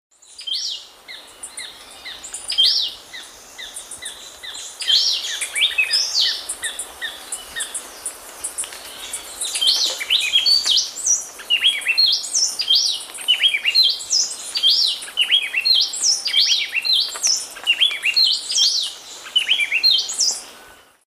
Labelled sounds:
Grey-breasted Wood Wren (Henicorhina leucophrys)
- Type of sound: duet
- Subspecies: leucophrys
- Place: Pichincha: Tandayapa ridge 3 km SSW Tandayapa, Ecuador
- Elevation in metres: 1950